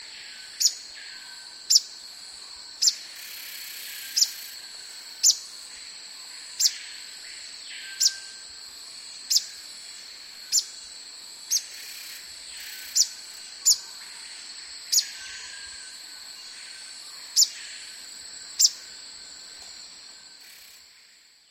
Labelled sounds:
Short-billed Leaftosser (Sclerurus rufigularis)
- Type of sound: call
- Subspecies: fulvigularis
- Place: Saül, French Guiana
- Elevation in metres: 220
- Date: 2017-08-25 09:00
- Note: Calling while foraging near a little stream. Sentier Grand Boeuf Mort